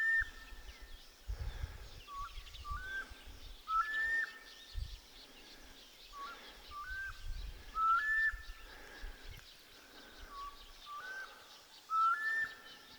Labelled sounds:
Black Cuckoo (Cuculus clamosus)
- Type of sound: call